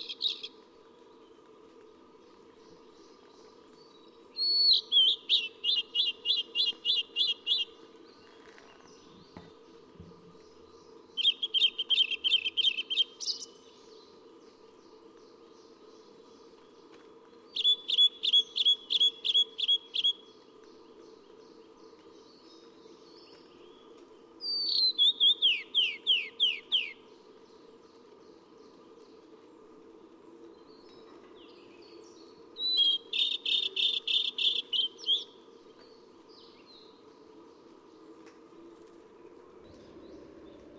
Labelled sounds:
Zappey's Flycatcher (Cyanoptila cumatilis)
- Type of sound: song